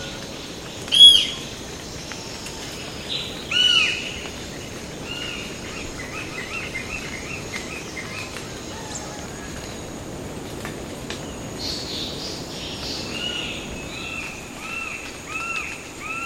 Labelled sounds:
Banded Woodpecker (Chrysophlegma miniaceum)
- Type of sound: call
- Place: Central Catchment Nature Reserve, Singapore
- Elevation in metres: 60
- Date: 2013-08-12 09:00